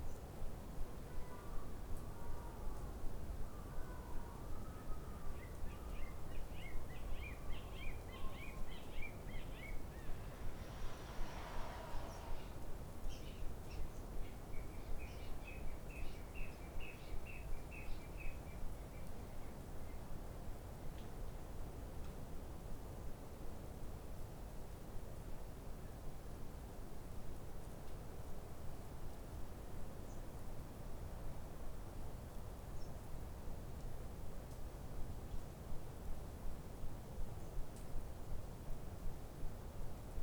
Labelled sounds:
Chatham Snipe (Coenocorypha pusilla)